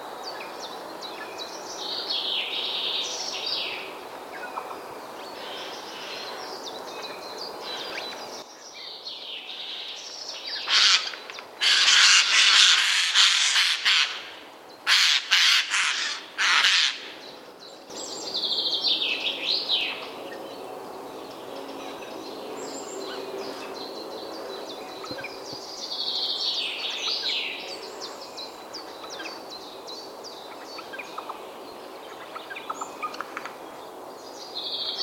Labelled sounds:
Eurasian Jay (Garrulus glandarius)